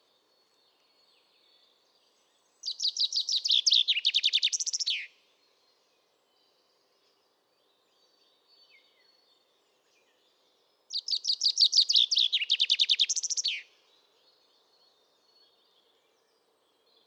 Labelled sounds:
Common Chaffinch (Fringilla coelebs)
- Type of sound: song
- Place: Ville-d'Avray, Hauts-de-Seine, Île-de-France, France
- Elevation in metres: 130
- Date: 2020-04-04 07:00